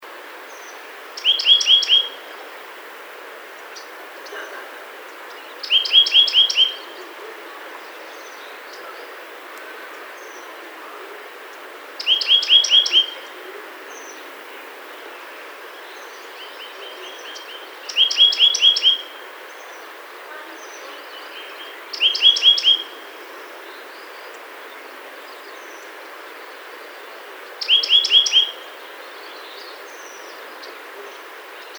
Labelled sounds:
Oak Titmouse (Baeolophus inornatus)
- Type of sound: song
- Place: SpencevilleWA, Yuba County, California, United States
- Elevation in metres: 120
- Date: 2023-04-14 09:51